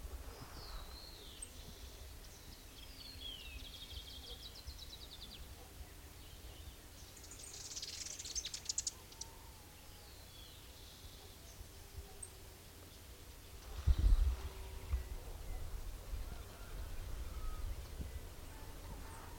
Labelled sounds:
Golden-bellied Starfrontlet (Coeligena bonapartei)
- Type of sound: song